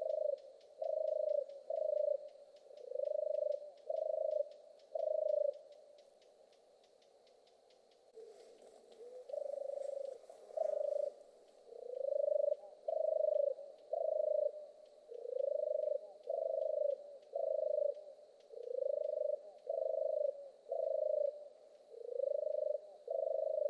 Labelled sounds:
European Turtle Dove (Streptopelia turtur)
- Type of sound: song